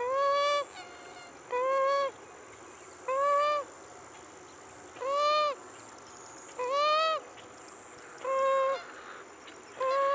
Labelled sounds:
Common Gallinule (Gallinula galeata)
- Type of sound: call